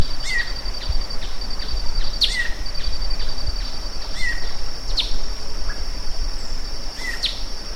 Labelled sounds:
Planalto Tapaculo (Scytalopus pachecoi)
- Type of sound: song
- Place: Estação Ecológica Mata Preta, Abelardo Luz, Santa Catarina, Brazil
- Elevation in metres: 950
- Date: 2014-02-03 09:00
- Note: Song on the background, as suggested by Vitor Piacentini